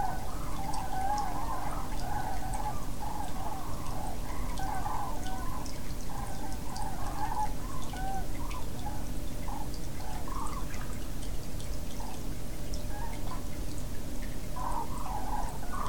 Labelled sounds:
Common Crane (Grus grus)